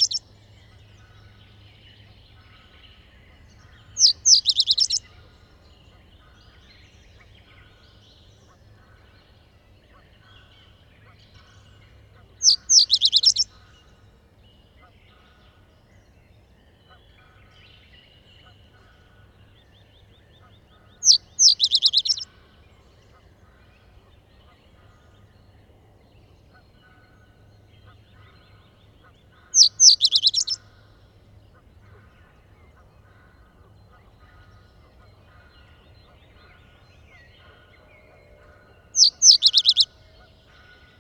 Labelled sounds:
Common Reed Bunting (Emberiza schoeniclus)
- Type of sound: song